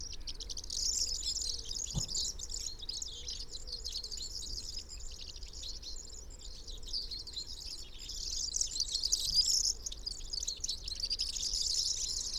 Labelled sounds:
Corn Bunting (Emberiza calandra)
- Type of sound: call, flight call, song
- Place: Ryedale District (near West Lutton), North Yorkshire, England, United Kingdom
- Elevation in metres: 90
- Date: 2015-03-12 07:03